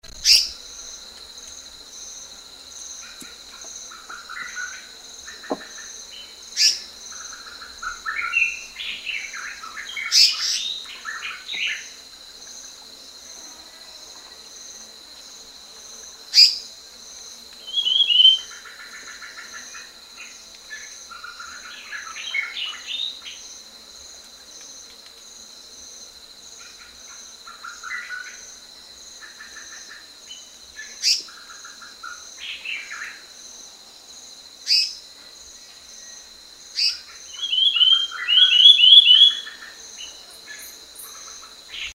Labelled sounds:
Rufous-vented Paradise Flycatcher (Terpsiphone rufocinerea)
- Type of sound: call, song
- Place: Lake Barombi Mbo, Cameroon
- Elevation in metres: 700
- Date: 2012-03-28
- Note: moving through mid canopy along the waters edge